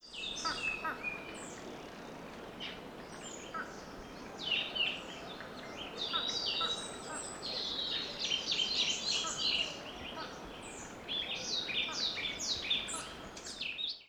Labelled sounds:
Northern Raven (Corvus corax)
- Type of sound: call
- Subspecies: tingitanus
- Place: Ain Soltane, Ghardimaou, Gouvernorat de Jendouba, Tunisia
- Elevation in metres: 800
- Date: 2015-05-15 07:30
- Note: Low-pass filtered (3000Hz, 6dB)